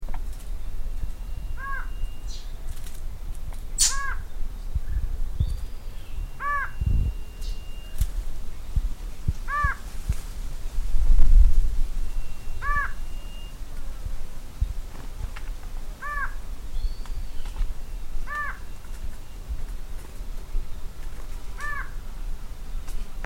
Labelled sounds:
Variable Antshrike (Thamnophilus caerulescens)
- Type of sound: call
- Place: Santo Antônio do Pinhal, São Paulo, Brazil
- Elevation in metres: 1000
- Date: 2009-12-20 12:00